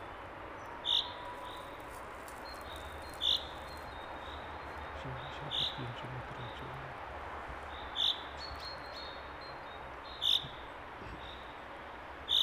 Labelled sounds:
Common Chaffinch (Fringilla coelebs)